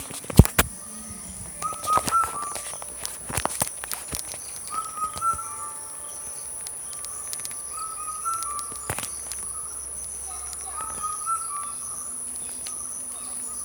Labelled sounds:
Indian Cuckoo (Cuculus micropterus)
- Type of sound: song
- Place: Kunnam, Mavelikara, Alappuzha, India
- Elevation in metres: 10
- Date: 2016-03-27 18:00
- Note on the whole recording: Recorded from my home yard